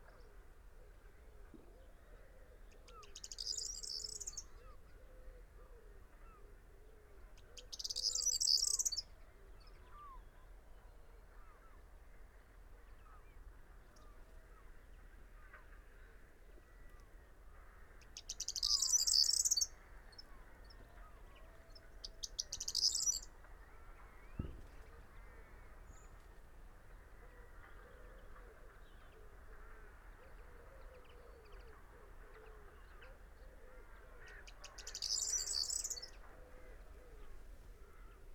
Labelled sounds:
Corn Bunting (Emberiza calandra)
- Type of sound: song